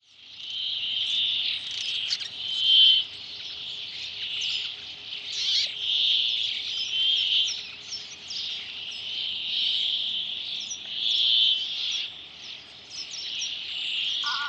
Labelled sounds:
Brambling (Fringilla montifringilla)
- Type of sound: song
- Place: Bådahällan, Umeå Municipality, Västerbotten County, Sweden
- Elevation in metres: 0
- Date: 2023-04-19 07:00
- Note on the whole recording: SNR 31dB (ISO/ITU)